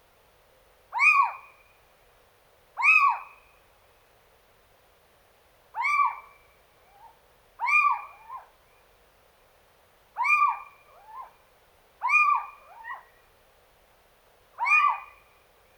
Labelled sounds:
Little Owl (Athene noctua)
- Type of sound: song